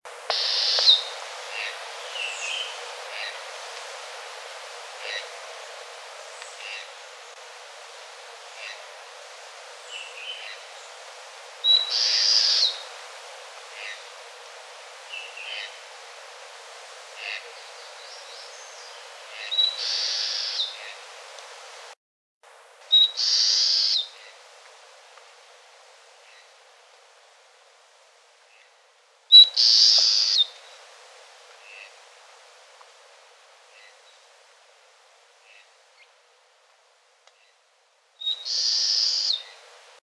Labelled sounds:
Ochre-rumped Antbird (Drymophila ochropyga)
- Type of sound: song
- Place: Trail to Hotel do Ype, Itatiaia NP, Rio de Janeiro state, Brazil
- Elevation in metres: 1100
- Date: 1999-10-13 00:00